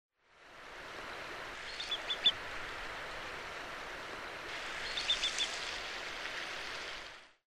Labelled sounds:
Ibisbill (Ibidorhyncha struthersii)
- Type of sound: call
- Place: Issyk Kul, Kyrgyzstan
- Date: 2023-05-21 14:00